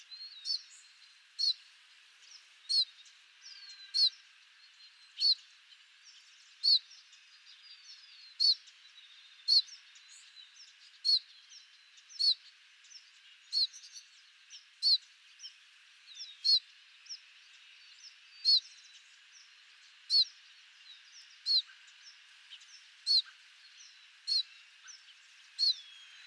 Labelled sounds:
Lesser Goldfinch (Spinus psaltria)
- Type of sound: begging call
- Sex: male
- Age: juvenile
- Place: Iztapalapa (near Ciudad de México), Ciudad de México, Mexico
- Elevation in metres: 2200
- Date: 2022-10-10 09:32